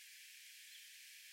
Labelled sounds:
Ortolan Bunting (Emberiza hortulana)
- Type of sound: nocturnal flight call
- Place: Nantes, Loire-Atlantique, Pays de la Loire, France
- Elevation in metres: 40
- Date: 2021-07-31 23:30